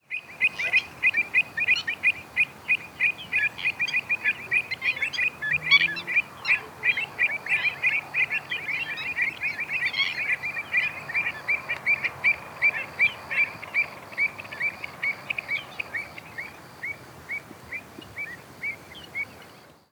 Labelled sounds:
Pied Avocet (Recurvirostra avosetta)
- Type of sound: call, flight call
- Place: Salinas da Ribeira do Almargem, Tavira, Faro, Portugal
- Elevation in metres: 0
- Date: 2020-05-20 21:07